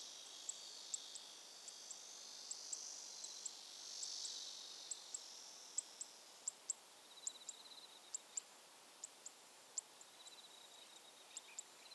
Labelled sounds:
Zitting Cisticola (Cisticola juncidis)
- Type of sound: song